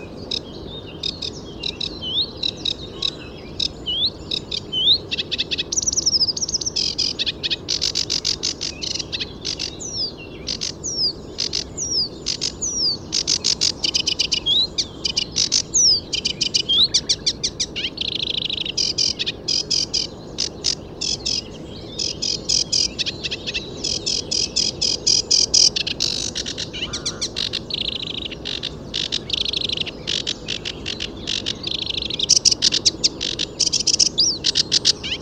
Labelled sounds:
Sedge Warbler (Acrocephalus schoenobaenus)
- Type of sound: song